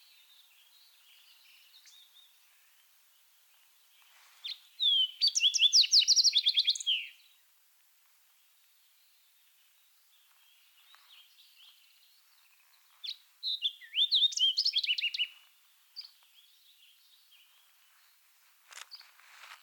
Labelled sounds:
Thick-billed Fox Sparrow (Passerella megarhyncha)
- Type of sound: song